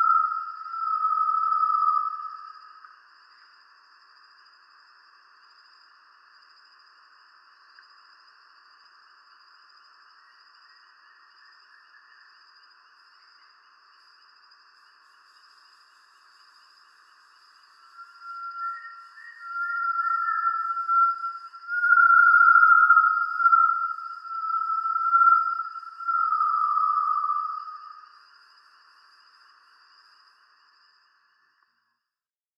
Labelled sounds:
Great Tinamou (Tinamus major)
- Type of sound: song